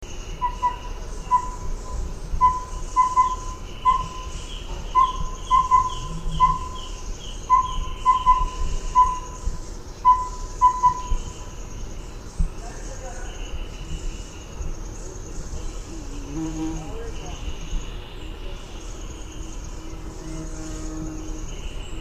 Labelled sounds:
Collared Owlet (Taenioptynx brodiei)
- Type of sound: song
- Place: Yingkiong, Arunachal Pradesh, India
- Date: 2006-03-22